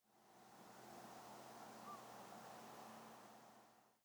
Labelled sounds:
Eurasian Bittern (Botaurus stellaris)
- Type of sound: nocturnal flight call
- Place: Panazol, Haute-Vienne, Nouvelle-Aquitaine, France
- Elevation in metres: 300
- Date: 2021-04-23 23:59